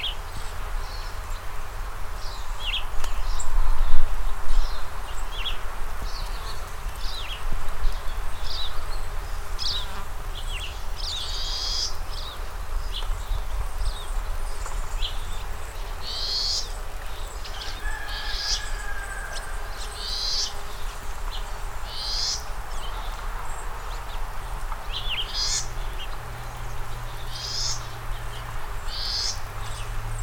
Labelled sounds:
Warbling Vireo (Vireo gilvus)
- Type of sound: adult Recorded on a Marantz PMD661 recorder using a Sennheiser ME66 microphone. playback-used:no